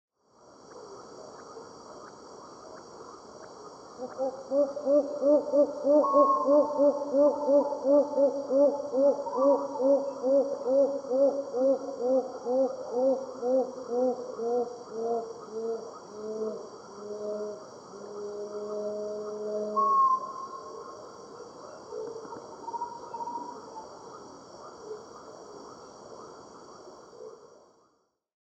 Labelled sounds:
Rufescent Tiger Heron (Tigrisoma lineatum)
- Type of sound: song
- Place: Mozeskreek area, W Suriname, Suriname
- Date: 2014-03-11 19:00